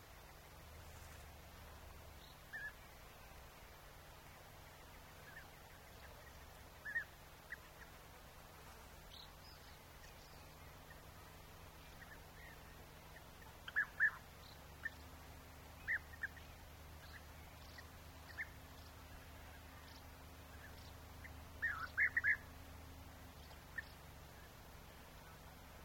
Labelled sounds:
European Bee-eater (Merops apiaster)